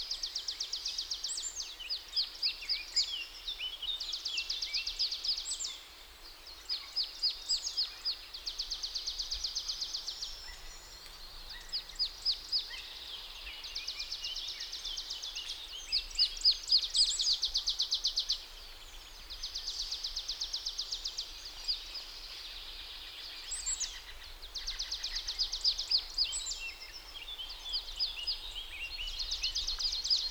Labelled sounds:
Marsh Tit (Poecile palustris)